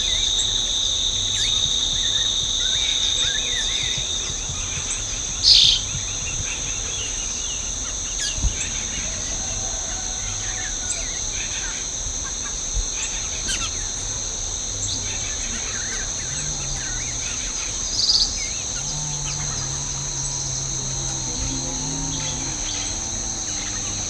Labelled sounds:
Thick-billed Euphonia (Euphonia laniirostris)
- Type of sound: song